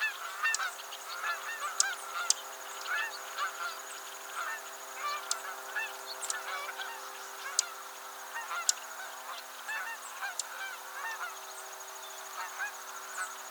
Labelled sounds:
LeConte's Sparrow (Ammospiza leconteii)
- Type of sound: call